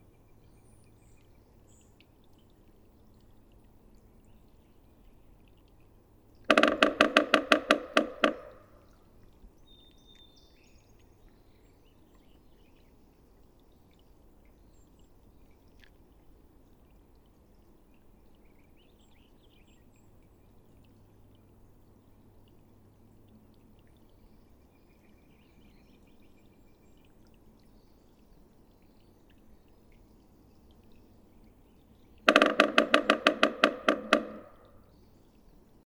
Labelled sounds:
Red-breasted Sapsucker (Sphyrapicus ruber)
- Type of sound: drumming